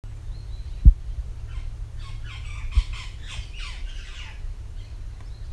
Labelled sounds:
White-fronted Amazon (Amazona albifrons)
- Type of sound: call
- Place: University of Georgia, Costa Rica
- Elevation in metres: 1100
- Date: 2017-10-04 09:00